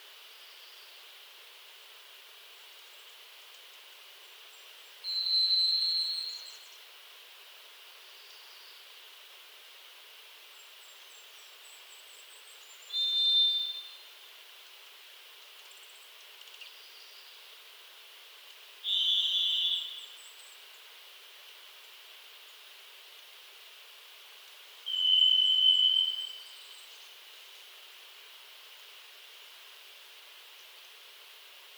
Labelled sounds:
Varied Thrush (Ixoreus naevius)
- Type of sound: song